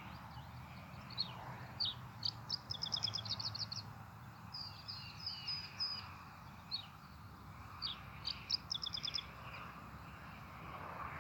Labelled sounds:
Horsfield's Bush Lark (Mirafra javanica)
- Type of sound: dawn song